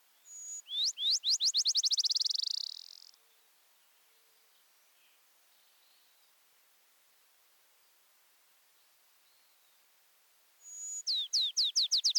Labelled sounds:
Black-chinned Sparrow (Spizella atrogularis)
- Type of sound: song